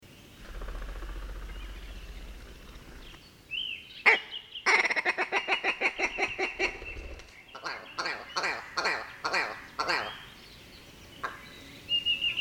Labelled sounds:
Willow Ptarmigan (Lagopus lagopus)
- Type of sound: duet, flight call
- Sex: female, male
- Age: adult
- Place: Geatjärnen, Hudiksvall Municipality, Gävleborgs län, Sweden
- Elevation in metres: 300
- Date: 2021-06-27 00:45
- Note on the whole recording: Used playback to attract the male at first, came flying and landed about 30 meters away from the speaker. The female arrives at 00:43, wingbeats followed by contact calls. The pair walked on the ground towards the speakers, at the end just a few meters away. Added a volume curve in the beginning of the recording to avoid clipping. Telinga Pro X + Zoom H1n